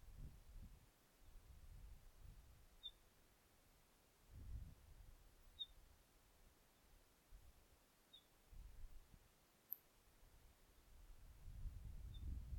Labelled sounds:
Syrian Serin (Serinus syriacus)
- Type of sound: flight call